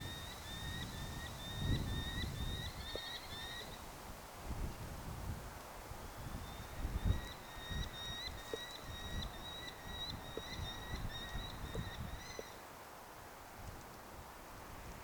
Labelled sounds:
Merlin (Falco columbarius)
- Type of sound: call
- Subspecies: richardsonii
- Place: Forest Vale Cementery, Helena, Lewis and Clark County, Montana, United States
- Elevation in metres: 1100
- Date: 2017-04-28 17:40